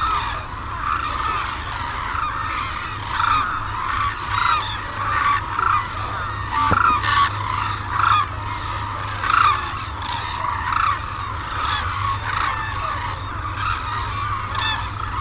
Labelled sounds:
Hooded Crane (Grus monacha)